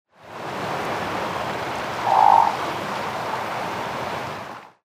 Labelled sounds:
Brandt's Cormorant (Urile penicillatus)
- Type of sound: call
- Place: La Jolla Cove, San Diego County, California, United States
- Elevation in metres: 10
- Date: 2017-01-09 06:52
- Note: several dozen on rocks by ocean, only cormorant species present, one of only two calls I heard in 1/2 hour at this spot, not seen calling